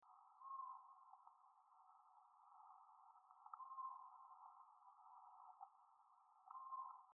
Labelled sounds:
Collared Forest Falcon (Micrastur semitorquatus)
- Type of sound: call
- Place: San Pedro Garza García, San Pedro Garza García, Nuevo León, Mexico
- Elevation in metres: 1300
- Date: 2021-06-16 07:08